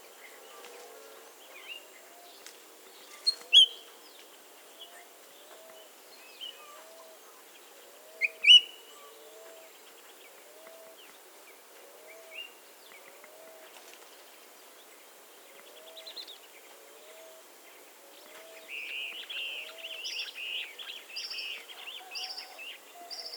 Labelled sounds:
Yellow Oriole (Icterus nigrogularis)
- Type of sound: call